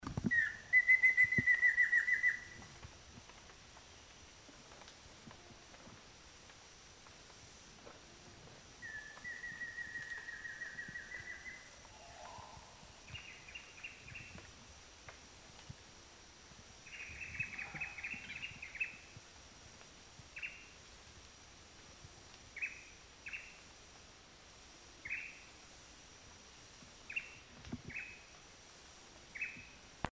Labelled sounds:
Mayan Antthrush (Formicarius moniliger)
- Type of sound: call, song
- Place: Rio Bravo Research Area, Orange Walk Dist., Belize
- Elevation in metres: 100
- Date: 1994-02-23
- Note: Natural song, calls (presumably from interaction between two birds?)